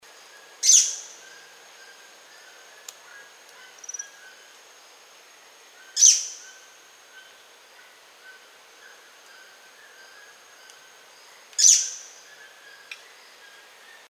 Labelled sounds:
Rufous-rumped Foliage-gleaner (Philydor erythrocercum)
- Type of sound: call
- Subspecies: lyra
- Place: Serra dos Carajás, PA, Brazil
- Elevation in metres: 700
- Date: 2006-01-23 08:45